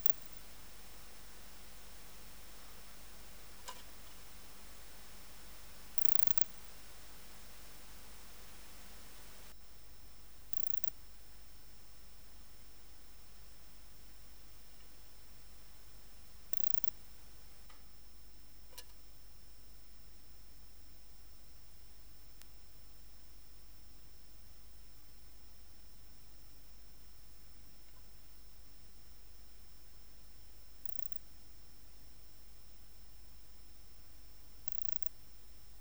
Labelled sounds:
Arnobia ocellata
- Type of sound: calling song